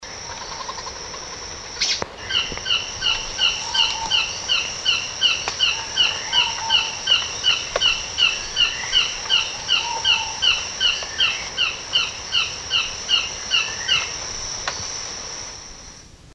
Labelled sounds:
Choco Tapaculo (Scytalopus chocoensis)
- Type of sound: song, brzk, song male
- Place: Esmeraldas: El Placer, Ecuador
- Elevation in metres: 670
- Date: 1984-07-05